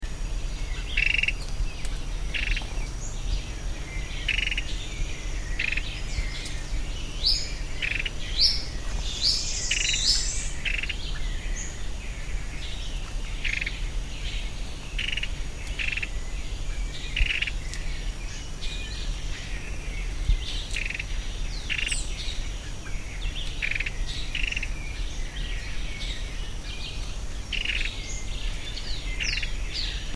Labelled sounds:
Ochre-faced Tody-Flycatcher (Poecilotriccus plumbeiceps)
- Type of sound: song
- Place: Rio Carreiro, Dois Lajeados, Rio Grande do Sul, Brazil
- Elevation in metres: 150
- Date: 2008-12-06